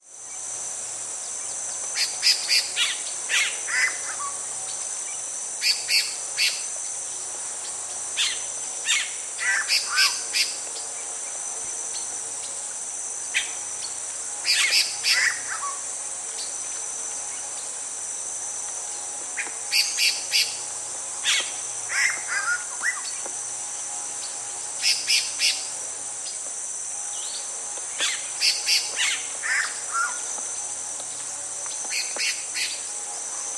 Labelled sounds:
Yellow-rumped Cacique (Cacicus cela)
- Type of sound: song
- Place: Roura, Beauséjour, French Guiana
- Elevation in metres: 110
- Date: 2019-09-10 09:30